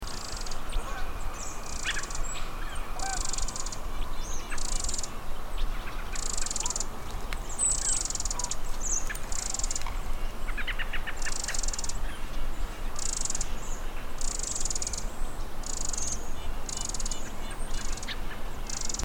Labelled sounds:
Pacific Wren (Troglodytes pacificus)
- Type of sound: call
- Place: Rocky Point Bird Observatory, Metchosin, Vancouver Island, BC, Canada
- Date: 2012-10-01 07:39